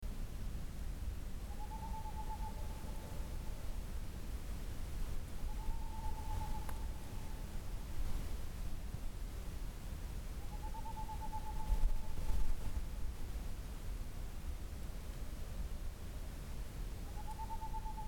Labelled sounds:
Boreal Owl (Aegolius funereus)
- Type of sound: song
- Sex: male
- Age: adult
- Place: Nečtiny, Plzeň-North District, Plzeň Region, Czech Republic
- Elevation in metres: 600
- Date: 2015-02-26 21:30